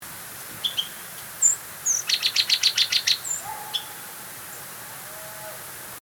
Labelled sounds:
White-throated Sparrow (Zonotrichia albicollis)
- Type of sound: call
- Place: 10043 Sayersbrook Road, Washington County, Missouri, United States
- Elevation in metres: 280
- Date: 2021-01-15 09:00